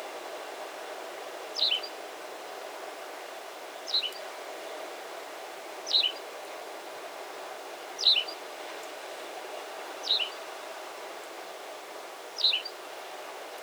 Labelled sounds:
Tawny Pipit (Anthus campestris)
- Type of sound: call, flight call
- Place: Àrea Metropolitana de Maó (near Es Mercadal), Illes Balears, Illes Balears, Spain
- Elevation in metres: 10
- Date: 2023-07-06 06:30